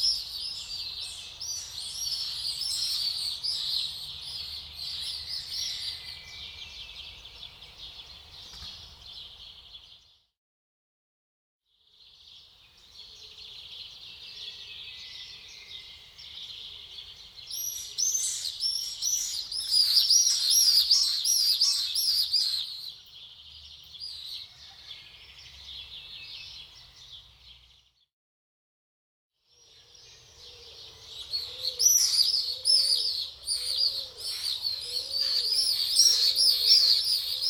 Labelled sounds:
Pallid Swift (Apus pallidus)